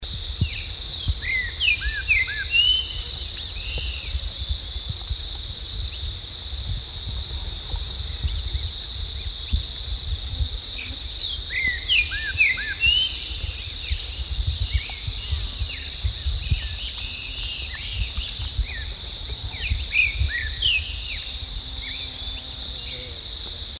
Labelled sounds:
Streaked Saltator (Saltator striatipectus)
- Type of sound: song
- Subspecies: peruvianus
- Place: Zamora-Chinchipe: SE Zumba: turnoff to Chito on La Chonta - El Chorro road, Ecuador
- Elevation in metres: 1150
- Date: 2003-02-08